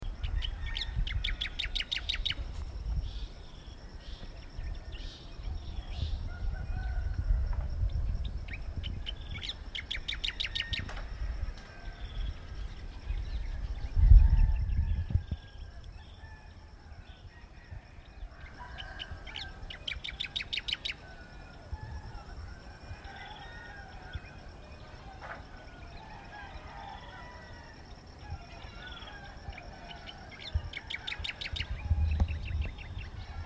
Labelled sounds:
Striated Grassbird (Megalurus palustris)
- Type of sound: song
- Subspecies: palustris
- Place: Baturiti, Kabupaten Tabanan, Bali, Indonesia
- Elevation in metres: 1200
- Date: 2017-03-21 07:30
- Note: a bird singing beside me, another one in the background